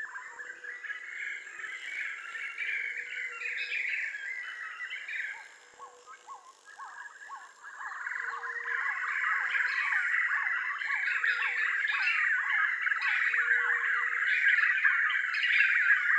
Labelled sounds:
Black-fronted Nunbird (Monasa nigrifrons)